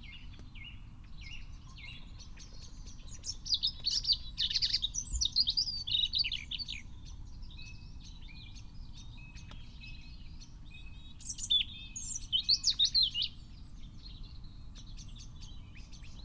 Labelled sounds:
European Robin (Erithacus rubecula)
- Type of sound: song